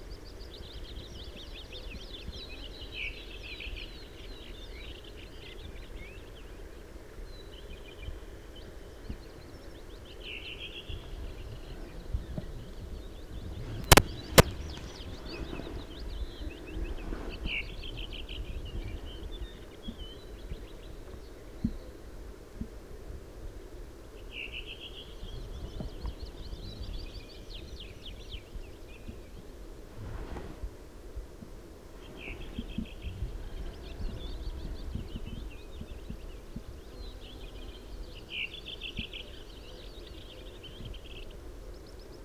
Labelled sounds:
Redwing (Turdus iliacus)
- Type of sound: song